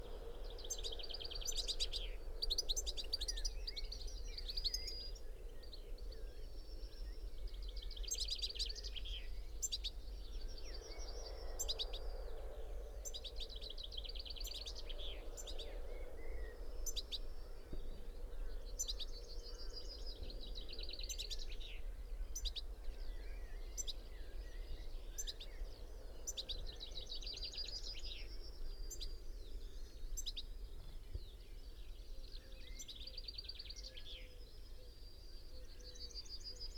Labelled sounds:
European Goldfinch (Carduelis carduelis)
- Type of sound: call, flight call
- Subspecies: carduelis
- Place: Ryedale District, (near Helperthorpe), North Yorkshire, England, United Kingdom
- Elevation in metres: 80
- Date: 2019-05-29 06:19